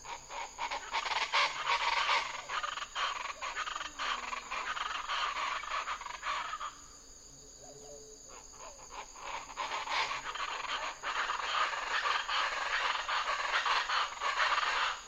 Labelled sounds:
West Mexican Chachalaca (Ortalis poliocephala)
- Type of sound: song